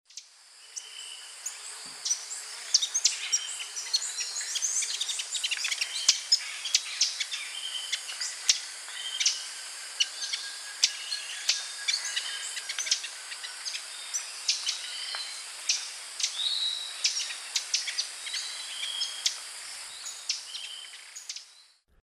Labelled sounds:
Paradise Tanager (Tangara chilensis)
- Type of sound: call
- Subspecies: chilensis
- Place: Sucumbíos: 'La Selva Jungle Lodge', n bank Río Napo, Ecuador
- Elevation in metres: 220